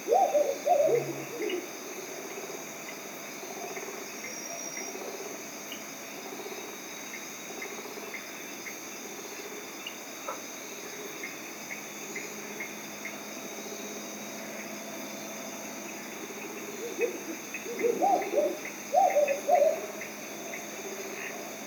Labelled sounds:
African Wood Owl (Strix woodfordii)